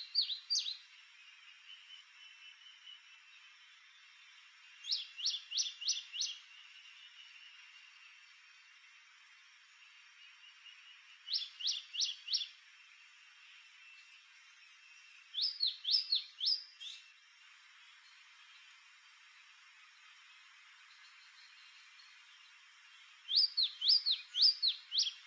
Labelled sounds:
Eastern Crowned Warbler (Phylloscopus coronatus)
- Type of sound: song